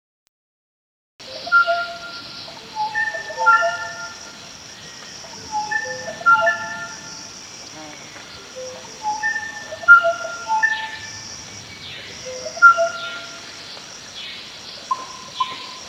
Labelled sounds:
Malayan Black Magpie (Platysmurus leucopterus)
- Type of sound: call, song
- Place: Taman Negara, Pahang, Malaysia
- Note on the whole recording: 2 or more